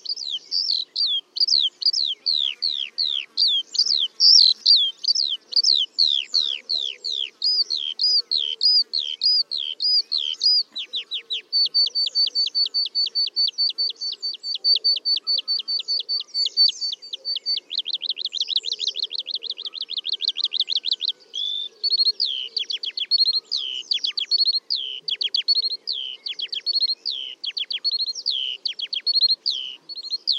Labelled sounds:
Eurasian Skylark (Alauda arvensis)
- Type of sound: song